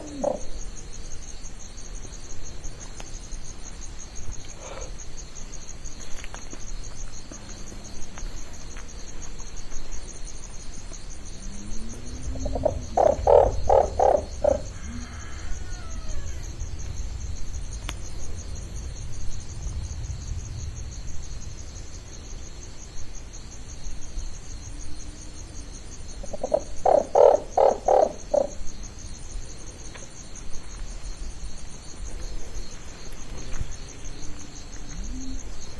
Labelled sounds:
Chaco Owl (Strix chacoensis)
- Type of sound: song